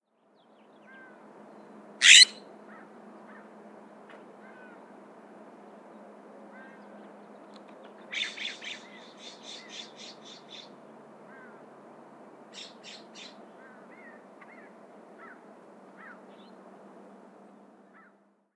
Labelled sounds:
California Scrub Jay (Aphelocoma californica)
- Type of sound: call
- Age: adult
- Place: Templeton, San Luis Obispo County, California, United States
- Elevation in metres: 260
- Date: 2022-07-23 11:14
- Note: A pair of CASJ. One on roof top gives a close and loud "Zreek" call. The screech series are at a distance. Microphone set up on roof through window ceiling vent, left to record remotely. (Sennheiser ME66 shotgun mic, Marantz PMD 661)